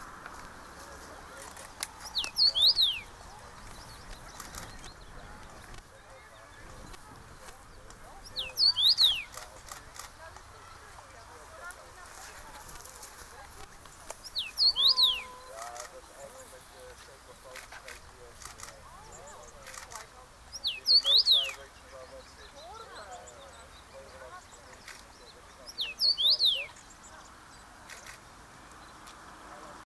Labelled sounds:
Common Rosefinch (Carpodacus erythrinus)
- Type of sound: song